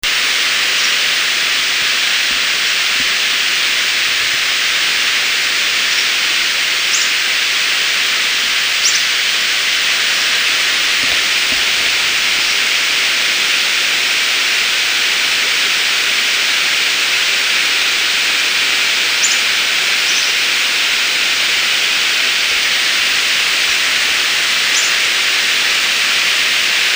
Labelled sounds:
Sao Paulo Tyrannulet (Phylloscartes paulista)
- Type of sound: call
- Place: Reserva Natural Salto Morato, Guaraqueçaba, Paraná, Brazil
- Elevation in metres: 30
- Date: 2013-08-01 09:43
- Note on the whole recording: Recording progressively filtered downwards from 2800 Hz. 2 birds calling from very close low perch in trees near waterfall. Softer calls than on XC155776